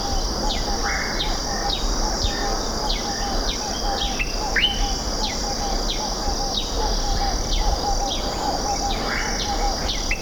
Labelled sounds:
Vinaceous Dove (Streptopelia vinacea)
- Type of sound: song
- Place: Fajara Golf Course, Gambia
- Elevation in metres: 10
- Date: 1995-11-18